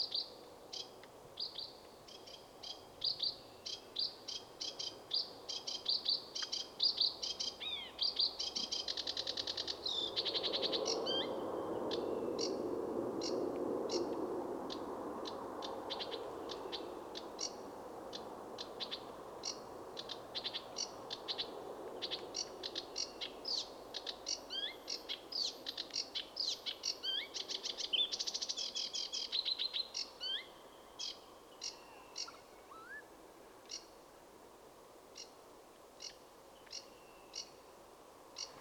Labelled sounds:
Sedge Warbler (Acrocephalus schoenobaenus)
- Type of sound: song